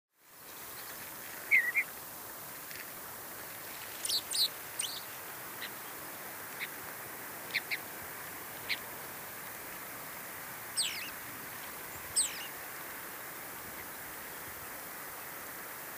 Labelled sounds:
Mountain Bluebird (Sialia currucoides)
- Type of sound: call
- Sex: female
- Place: Beartooth Pass area, Carbon County, Montana, United States
- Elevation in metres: 3100
- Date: 2015-06-03 10:22
- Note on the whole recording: on rock near three or four Black Rosy-finches alpine tundra